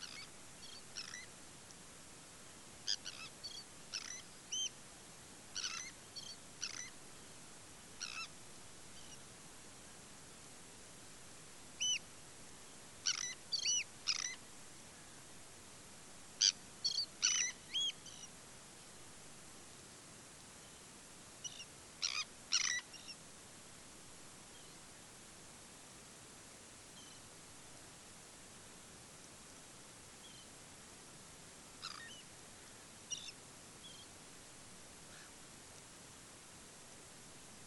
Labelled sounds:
Sandwich Tern (Thalasseus sandvicensis)
- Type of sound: nocturnal flight call